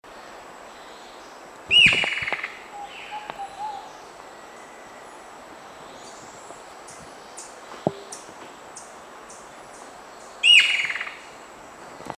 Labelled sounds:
Rufous Piha (Lipaugus unirufus)
- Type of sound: call
- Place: Puntarenas, Costa Rica
- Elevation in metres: 260
- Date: 2019-07-26 06:30